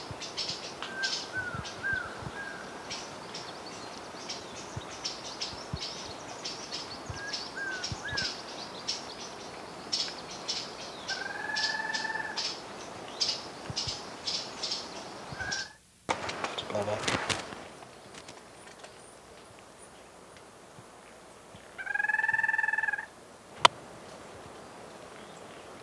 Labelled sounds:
Utcubamba Tapaculo (Scytalopus intermedius)
- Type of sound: call
- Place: Amazonas: between Leimebamba and Abra Barro Negro, 3300 m, Peru
- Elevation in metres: 3300
- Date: 1999-02-04
- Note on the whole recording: First 28 s natural, rest after playback. Humid-wet forest